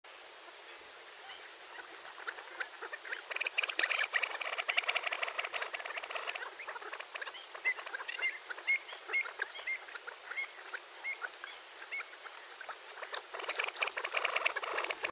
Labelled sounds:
Pied Avocet (Recurvirostra avosetta)
- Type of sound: call
- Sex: female, male
- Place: brazo del este, sevilla, andalucía, Spain
- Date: 2016-04-07
- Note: Grabado cerca de una charca rodeada de juncos y cercana a un valdío